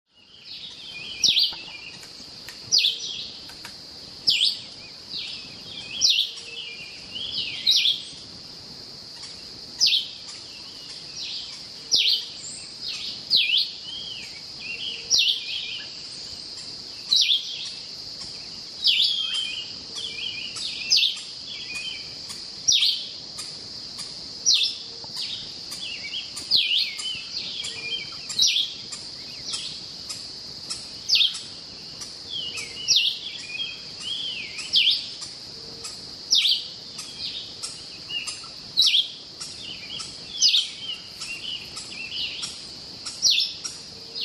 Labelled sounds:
Chivi Vireo (Vireo chivi)
- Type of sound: song
- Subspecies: griseobarbatus
- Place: Reserva Natural La Ceiba (Zapotillo - Loja) El Oro de Pilares, Ecuador
- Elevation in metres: 380
- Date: 2015-04-19 08:30